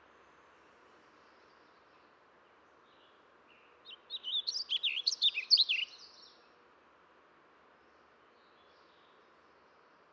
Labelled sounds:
Warbling Vireo (Vireo gilvus)
- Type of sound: song